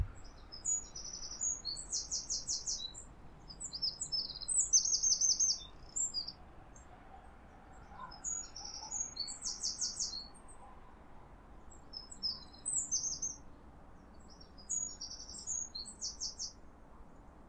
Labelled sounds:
Eurasian Wren (Troglodytes troglodytes)
- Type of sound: song
- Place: Geel, Antwerpen, Vlaanderen, Belgium
- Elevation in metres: 20
- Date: 2016-12-26 13:00